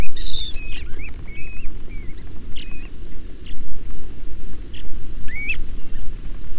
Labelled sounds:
Pectoral Sandpiper (Calidris melanotos)
- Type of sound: flight call
- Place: Tacumshin Lake (East End), County Wexford, Ireland
- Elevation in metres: 0
- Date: 2022-09-03 14:30